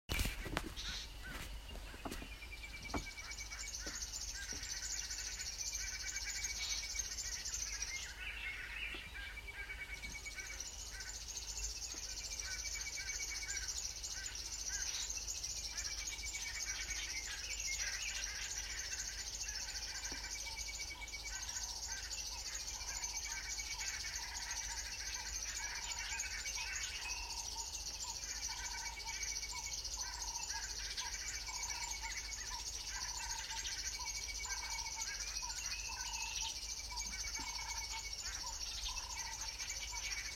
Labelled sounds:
River Warbler (Locustella fluviatilis)
- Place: Kruger Park (near Kruger National Park), Mopani, Limpopo, South Africa
- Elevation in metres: 220
- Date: 2021-03-26 06:20